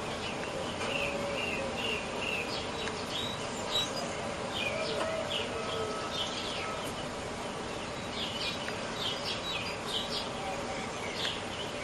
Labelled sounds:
Song Thrush (Turdus philomelos)
- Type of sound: song